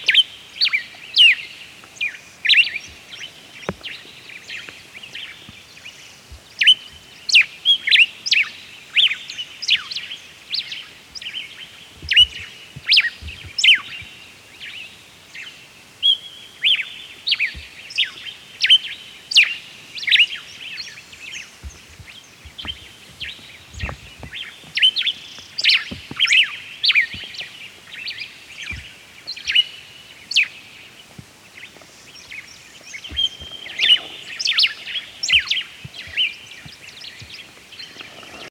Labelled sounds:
Diuca Finch (Diuca diuca)
- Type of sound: songs of 2-3 birds